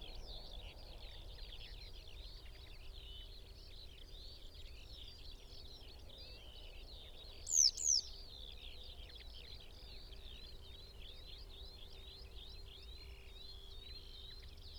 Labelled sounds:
Western Yellow Wagtail (Motacilla flava)